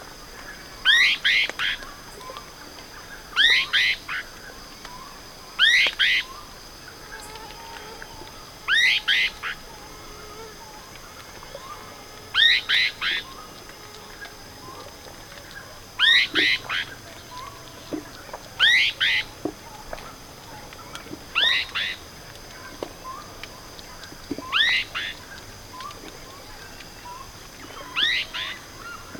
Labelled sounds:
Lesser Kiskadee (Philohydor lictor)
- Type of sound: song, dusk-song
- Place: Palestina, Baures, Itenez, Beni Department, Bolivia
- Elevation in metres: 170
- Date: 2020-11-08 17:50